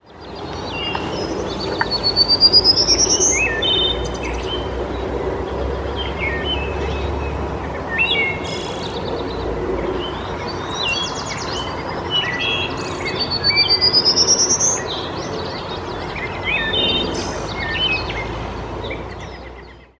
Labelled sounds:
Prairie Warbler (Setophaga discolor)
- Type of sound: song
- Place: Evansburg State Park, Montgomery County, Pennsylvania, United States
- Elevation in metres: 60
- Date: 2015-05-07 08:02